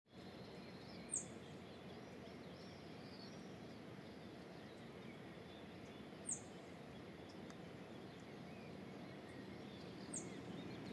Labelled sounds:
Rock Bunting (Emberiza cia)
- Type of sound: call
- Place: San Giovanni in Fiore, Provincia di Cosenza, Calabria, Italy
- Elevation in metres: 1000
- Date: 2023-05-07 07:51